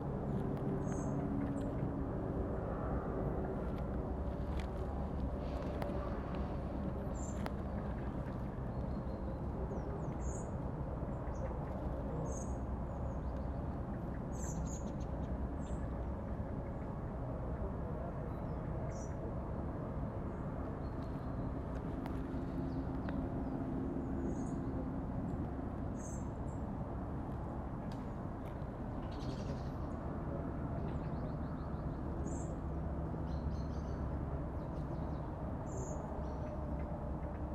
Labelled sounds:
Spotted Flycatcher (Muscicapa striata)
- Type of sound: call
- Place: Mykolaiv, Mykolaivs'kyi district, L'vivs'ka oblast, Ukraine
- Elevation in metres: 280
- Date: 2023-09-14 06:30